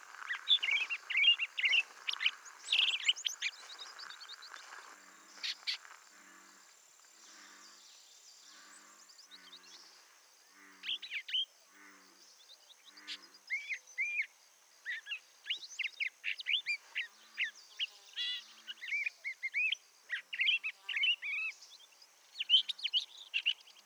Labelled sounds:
Crissal Thrasher (Toxostoma crissale)